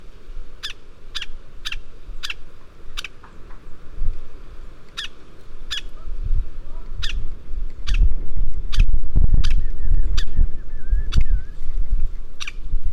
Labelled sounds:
Campo Flicker (Colaptes campestris)
- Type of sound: call
- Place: Santana do Riacho, Minas Gerais, Brazil
- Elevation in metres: 900
- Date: 2018-07-02 08:30